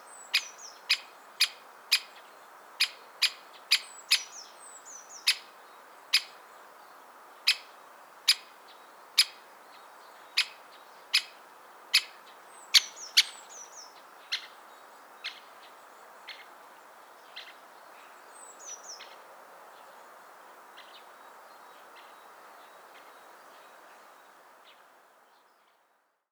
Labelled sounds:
Great Spotted Woodpecker (Dendrocopos major)
- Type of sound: call